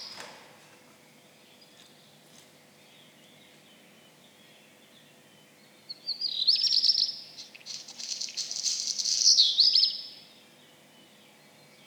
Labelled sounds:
Black Redstart (Phoenicurus ochruros)
- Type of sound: song